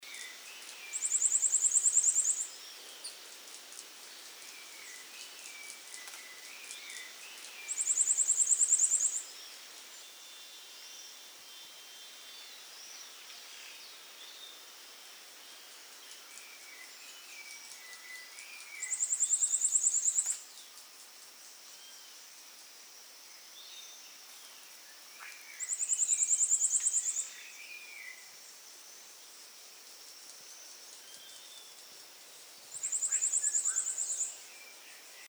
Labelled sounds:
Fawn-breasted Tanager (Pipraeidea melanonota)
- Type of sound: call
- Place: Itatiaia National Park - Três Picos trail, Brazil
- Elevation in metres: 1250
- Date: 2010-10-24 11:40